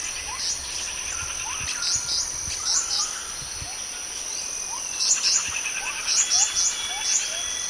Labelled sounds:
Yellow-rumped Flowerpecker (Prionochilus xanthopygius)
- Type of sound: call
- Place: Tenegang tributary, Lower Kinabatangan River, Sabah, Borneo, Malaysia
- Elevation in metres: 10
- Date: 2013-08-21 10:00